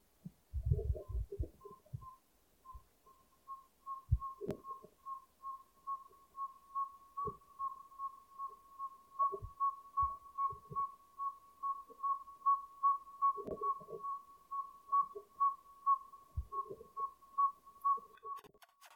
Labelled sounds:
Northern Saw-whet Owl (Aegolius acadicus)
- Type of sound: call
- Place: Little Mosquito Ridge Rd, Placer County, California, United States
- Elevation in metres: 1600
- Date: 2017-05-13 21:30